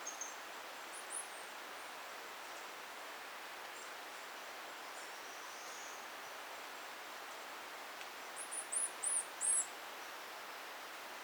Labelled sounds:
Glistening-green Tanager (Chlorochrysa phoenicotis)
- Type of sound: song